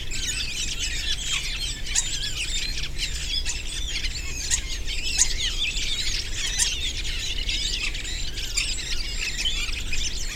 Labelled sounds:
Redwing (Turdus iliacus)
- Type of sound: call